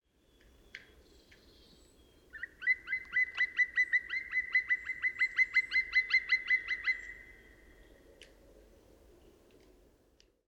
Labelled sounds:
Black Woodpecker (Dryocopus martius)
- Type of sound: call
- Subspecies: martius
- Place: Ängelholm Municipality, Skåne län, Sweden
- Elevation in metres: 170
- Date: 2019-02-26 08:30